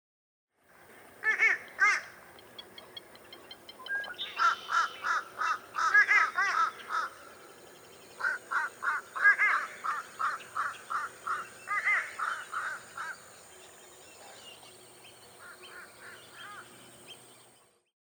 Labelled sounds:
Fish Crow (Corvus ossifragus)
- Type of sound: flight call
- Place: Orlando Wetlands, Christmas, Orange County, Florida, United States
- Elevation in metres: 0
- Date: 2014-03-23 10:51